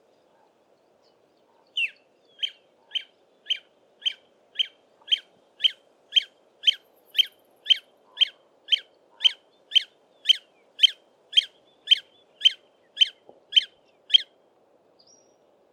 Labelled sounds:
Lesser Honeyguide (Indicator minor)
- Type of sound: call
- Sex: male
- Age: adult
- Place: Aberdeen Plain (near Noagashoogte), Western District, Eastern Cape, South Africa
- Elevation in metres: 460
- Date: 0222-08-10 08:00
- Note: One call sequence of a Lesser Honeyguide seen calling from high in a Eucalyptus tree in the early morning in winter. This bird has used this song post for many years and it is near some nesting holes in a dead branch on a tree nearby